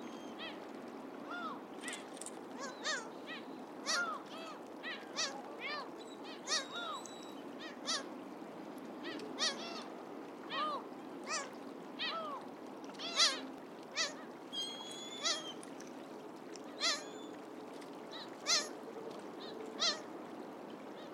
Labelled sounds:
Black-tailed Gull (Larus crassirostris)
- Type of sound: call